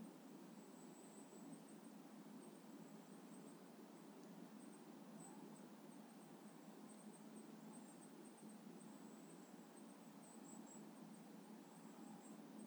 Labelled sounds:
Goldcrest (Regulus regulus)
- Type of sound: call